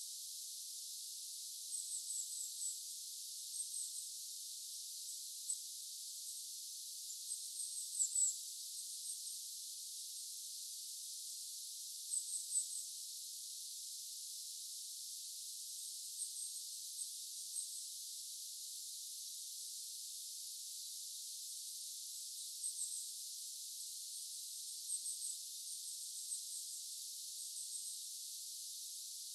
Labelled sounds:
Goldcrest (Regulus regulus)
- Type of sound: call